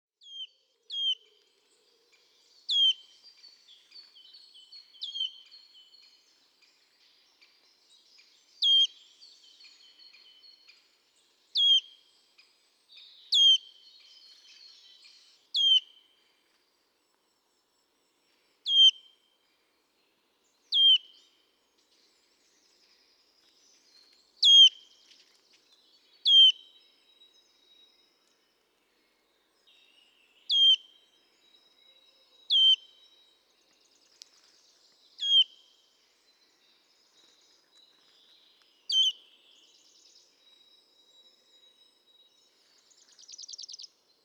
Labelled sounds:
Wood Warbler (Phylloscopus sibilatrix)
- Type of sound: alarm call, song
- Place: Källedalen, Fröstorp, Tibro, Västergötland, Sweden
- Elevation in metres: 140
- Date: 2015-05-01 10:28